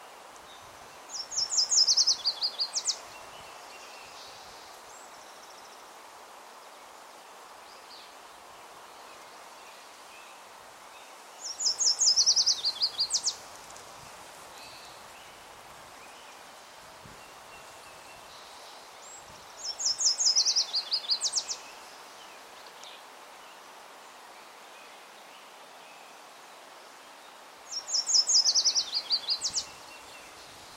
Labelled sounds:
American Yellow Warbler (Setophaga aestiva)
- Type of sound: song
- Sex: male
- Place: Willapa Trail, Chehalis, Lewis County, Washington, United States
- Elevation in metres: 50
- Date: 2015-06-06 12:00
- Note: Taken from same recording as XC250860; at the end of XC250860, the Black-headed Grosbeak stops singing and the Yellow Warbler begins. Bright male, perched about 6 meters directly above me in a very old Bigleaf Maple tree. The bird was searching for food, pausing to sing, and searching again. Habitat: thick brush and tall deciduous trees (mostly maples and cottonwoods) alongside a river. Fields with blackberry brambles/bushes and tall grasses are nearby. Weather: hot, sunny, occasional breeze. Several other individuals were also singing in the nearby area